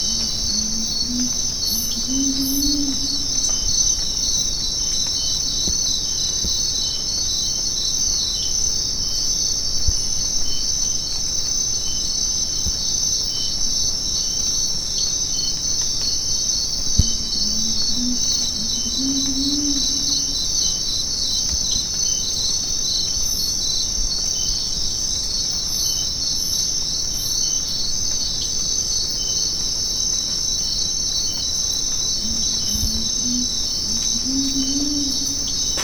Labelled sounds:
Nocturnal Curassow (Nothocrax urumutum)
- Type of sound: song
- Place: Reserva Natural La Isla Escondida, Orito, Putumayo, Colombia
- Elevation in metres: 850
- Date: 2020-01-25 05:30